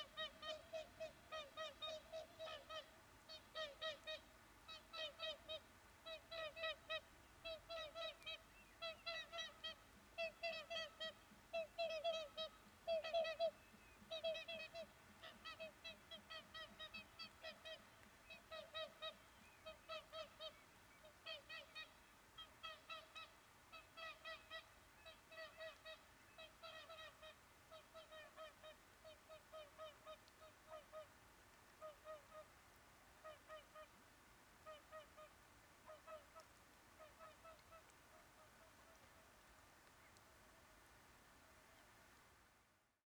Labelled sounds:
Whooper Swan (Cygnus cygnus)
- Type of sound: flight call